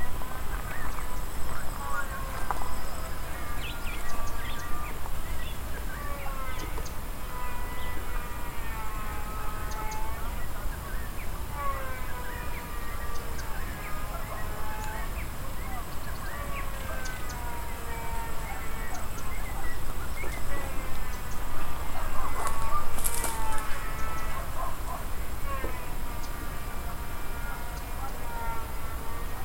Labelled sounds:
White-browed Robin-Chat (Cossypha heuglini)
- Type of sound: call